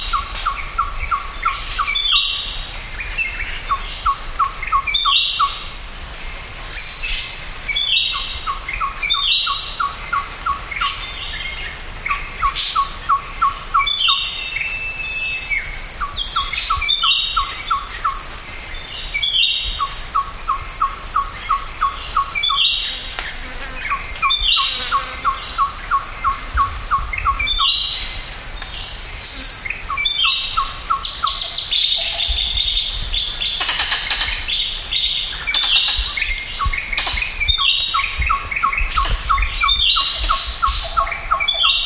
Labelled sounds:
Grey-cheeked Tit-Babbler (Mixornis flavicollis)
- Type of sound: song
- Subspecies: flavicollis
- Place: Sumur, Pandeglang Regency, Banten, Indonesia
- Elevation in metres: 30
- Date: 1987-03-01 11:50